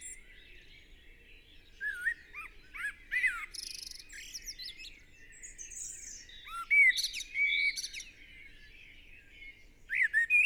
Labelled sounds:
Common Blackbird (Turdus merula)
- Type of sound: song